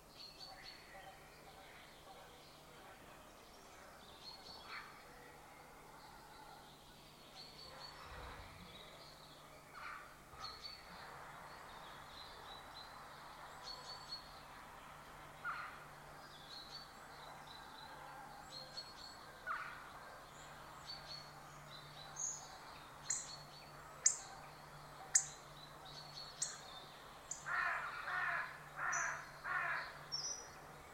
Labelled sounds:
Common Starling (Sturnus vulgaris)
- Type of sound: song